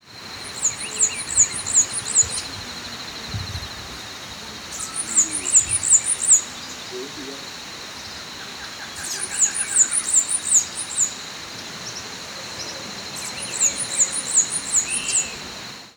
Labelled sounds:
Bananaquit (Coereba flaveola)
- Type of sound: song
- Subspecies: columbiana
- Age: adult
- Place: Cacique Térama Natural reserve, vereda Térama, El Peñón, Cundinamarca, Colombia
- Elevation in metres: 1500
- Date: 2021-05-09 06:03